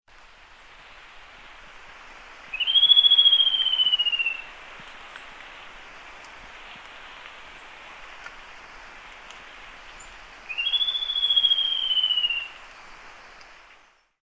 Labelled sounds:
Slaty-crowned Antpitta (Grallaricula nana)
- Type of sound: song
- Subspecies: olivascens
- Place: Colonia Tovar area, Aragua, Venezuela
- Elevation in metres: 1800
- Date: 1997-07-19 06:30
- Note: ID certainty 100%. (Archiv. tape 61 side A track 21 seq. A)